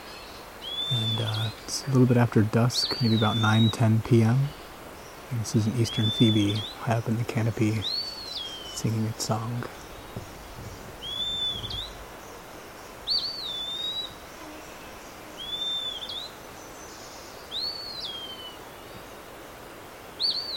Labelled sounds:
Eastern Wood Pewee (Contopus virens)
- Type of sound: song